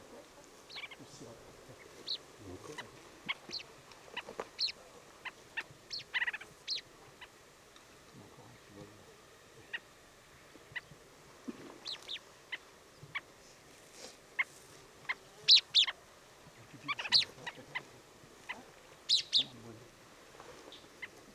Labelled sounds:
Pallas's Sandgrouse (Syrrhaptes paradoxus)
- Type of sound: flight call
- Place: Durgun, Khovd, Mongolia
- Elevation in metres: 1200
- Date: 2022-09-03 09:00